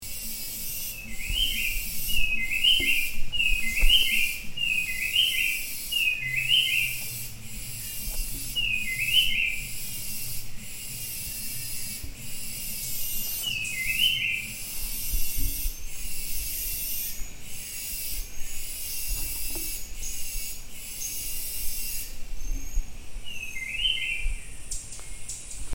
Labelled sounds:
White-breasted Wood Wren (Henicorhina leucosticta)
- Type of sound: song
- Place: Sabanalarga, Antioquia, Colombia
- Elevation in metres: 1000
- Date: 2017-06-14 16:00
- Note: Less frequent accelerated song only heard at afternoon from understory on forest interior. Recording distance was 8 meters